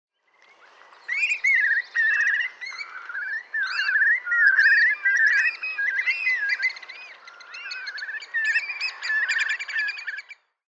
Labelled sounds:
Hudsonian Whimbrel (Numenius hudsonicus)
- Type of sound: call
- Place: Quetalmahue, Chiloé, X Región, Chile
- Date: 2018-12-05 07:30